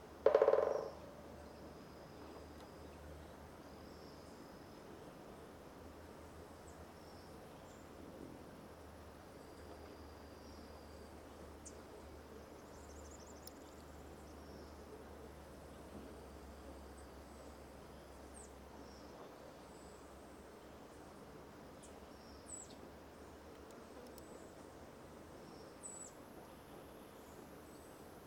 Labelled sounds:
Guayaquil Woodpecker (Campephilus gayaquilensis)
- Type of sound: drumming
- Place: Pichincha: Mindo 1275 m, Ecuador
- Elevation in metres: 1300
- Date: 2023-10-09 11:00